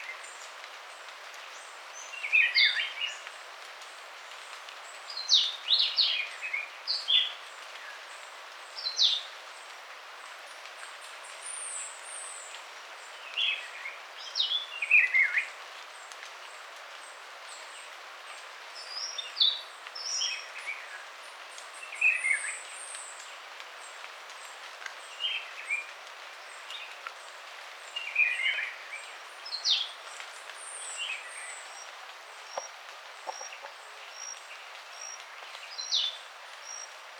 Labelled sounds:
Rufous-browed Peppershrike (Cyclarhis gujanensis)
- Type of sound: song